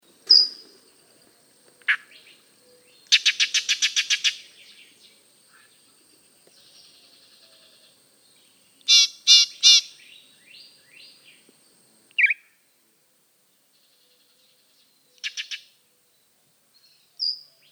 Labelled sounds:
Yellow-breasted Chat (Icteria virens)
- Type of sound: song
- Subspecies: auricollis
- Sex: male
- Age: adult
- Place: San Bernardino National Wildlife Refuge, Cochise County, Arizona, United States
- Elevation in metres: 1100
- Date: 2021-07-16 08:42
- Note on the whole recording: not seen, 15 m up in a cottonwood tree; different from the one just recorded at 0837, which is audible in the background; a nice variety of short syllables, e.g., three different ones after 1:43 before longer sections of repeated notes